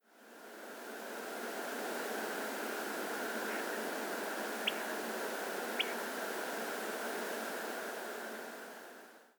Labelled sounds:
Common Quail (Coturnix coturnix)
- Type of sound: flight call
- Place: Tychy Hetmańska (near Tychy), Tychy, śląskie, Poland
- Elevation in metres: 260
- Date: 2019-05-21 00:45
- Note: Nocturnal recording in the city, high pass filter 400 Hz, ZOOM H1